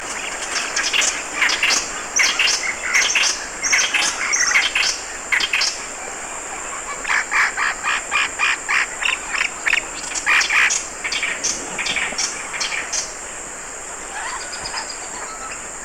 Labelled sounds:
Stripe-backed Wren (Campylorhynchus nuchalis)
- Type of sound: song
- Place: San Pablo marsh, Carabobo, Venezuela
- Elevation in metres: 0
- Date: 1995-06-11 17:00
- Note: ID certainty 100%. (Archiv. tape 19 side B track 17 seq. A)